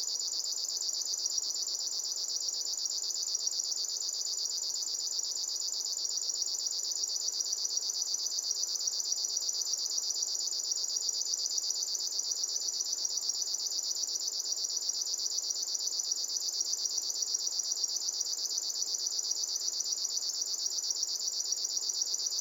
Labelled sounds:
River Warbler (Locustella fluviatilis)
- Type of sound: song